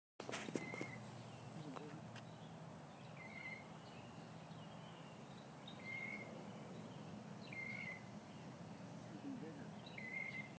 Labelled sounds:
Blue Jay (Cyanocitta cristata)
- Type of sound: call
- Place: Valdosta, Lowndes County, Georgia, United States
- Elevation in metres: 67
- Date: 2016-09-11 11:00
- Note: I was unable to see the bird in thick bushes. The original recording was about 20 seconds long. I trimmed out conversations with birders captured on recording. I also converted the file format from iPhone M4A to mp3. These are the only modifications. Recorded on a very seldom traveled part of trail on the back side of a small lake. The habitat was a good mix of bushes, deciduous and evergreen trees